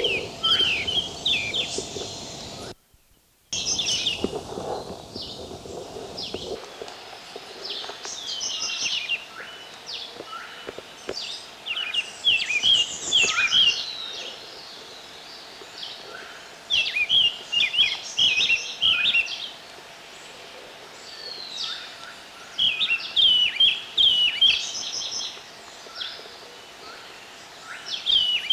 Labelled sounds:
Plumbeous-backed Thrush (Turdus reevei)
- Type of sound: song